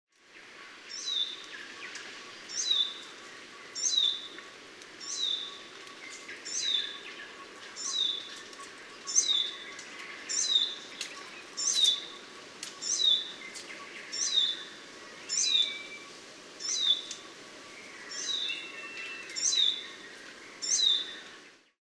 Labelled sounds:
Collared Sunbird (Hedydipna collaris)
- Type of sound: call
- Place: Mbulo forest, North-western province, Zambia
- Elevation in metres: 1100
- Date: 2019-09-27 06:30